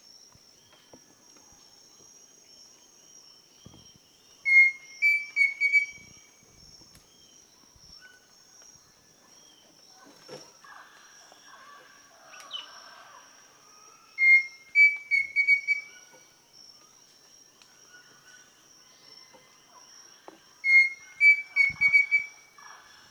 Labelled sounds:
Pavonine Cuckoo (Dromococcyx pavoninus)
- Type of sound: song